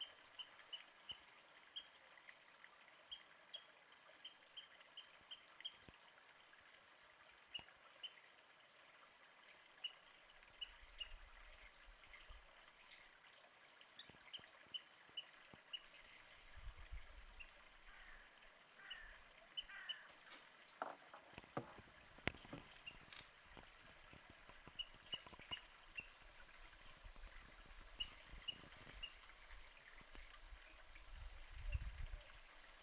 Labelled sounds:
Water Rail (Rallus aquaticus)
- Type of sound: call